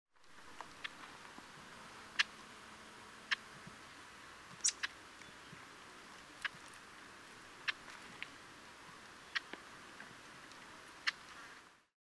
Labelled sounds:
Yellow-spotted Bush Sparrow (Gymnoris pyrgita)
- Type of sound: call
- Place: Awash National Park, Ethiopia
- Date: 2015-12-05 12:00